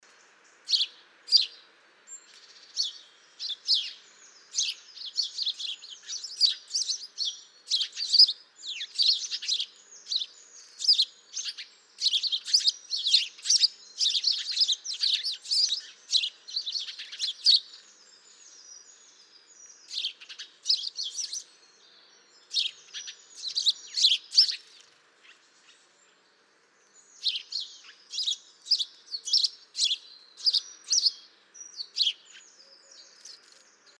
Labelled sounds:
House Sparrow (Passer domesticus)
- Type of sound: call
- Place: Rozenbroeken, Gent, Oost-Vlaanderen, Belgium
- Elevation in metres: 10
- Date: 2021-02-01